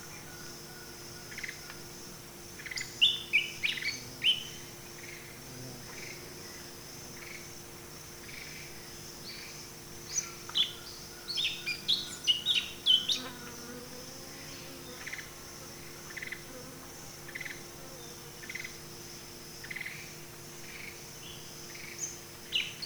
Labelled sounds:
Orange-throated Tanager (Wetmorethraupis sterrhopteron)
- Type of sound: call